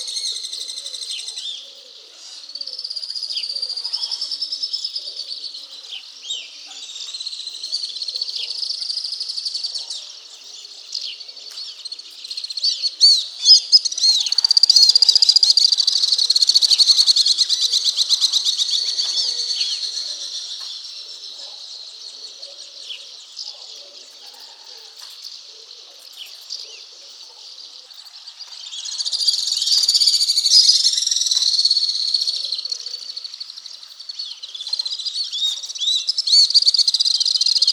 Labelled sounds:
Alpine Swift (Tachymarptis melba)